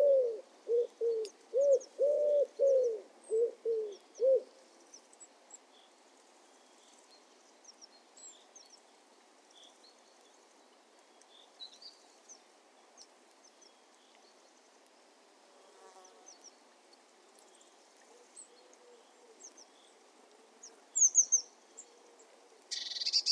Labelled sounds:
Common Wood Pigeon (Columba palumbus)
- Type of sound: song